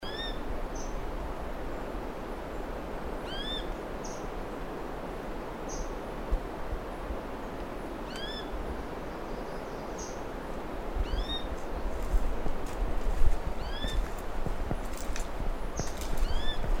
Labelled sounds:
Rufous Spinetail (Synallaxis unirufa)
- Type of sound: song
- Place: Reserva Natural Mesenia - Paramillo, Colombia
- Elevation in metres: 2300
- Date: 2012-02-12 07:35